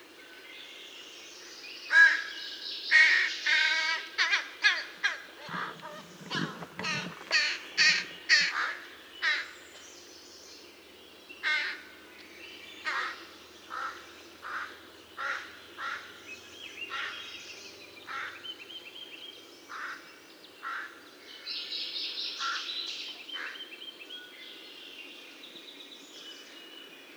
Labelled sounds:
American Crow (Corvus brachyrhynchos)
- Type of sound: call